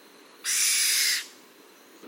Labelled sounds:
Yellow-throated Woodpecker (Piculus flavigula)
- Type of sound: call
- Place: Boa Nova wet forest, Bahia, Brazil
- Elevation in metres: 800
- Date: 2017-03-17 14:00